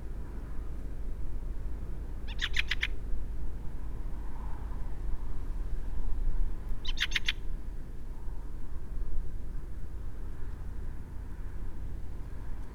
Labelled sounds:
Fieldfare (Turdus pilaris)
- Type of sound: call